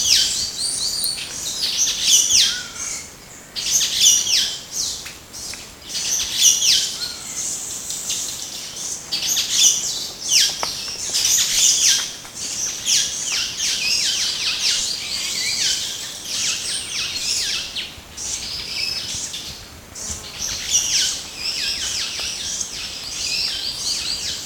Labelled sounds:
Red-crowned Malimbe (Malimbus coronatus)
- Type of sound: alarm call, call
- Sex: female, male
- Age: adult
- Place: Djomo, Bayanga, Sangha-Mbare, Central African Republic
- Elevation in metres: 380
- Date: 2021-03-06 10:30
- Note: Interaction by 2 pairs of birds.. preceding XC626866 territorial call